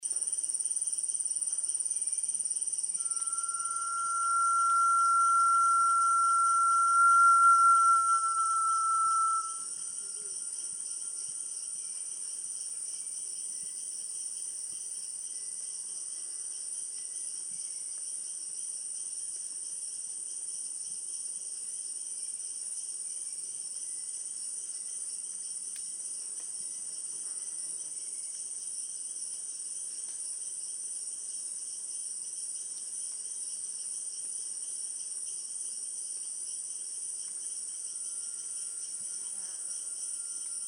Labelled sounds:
Brazilian Tinamou (Crypturellus strigulosus)
- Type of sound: song
- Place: Cristalino Jungle Lodge, MT, Brazil
- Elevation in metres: 250
- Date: 2003-11-25 16:33
- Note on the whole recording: Terra firme forest. Two birds, one close, the other further off